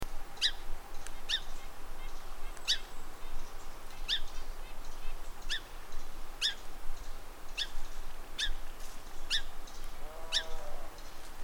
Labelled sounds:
Song Sparrow (Melospiza melodia)
- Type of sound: Recorded on a Marantz PMD661 recorder using a Sennheiser ME66 microphone. playback-used:no